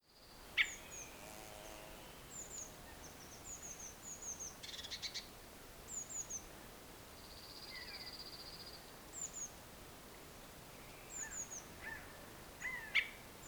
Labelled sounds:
Redwing (Turdus iliacus)
- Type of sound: call
- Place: Roussayrolles, Tarn, Occitanie, France
- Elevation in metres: 480
- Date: 2017-03-11 16:25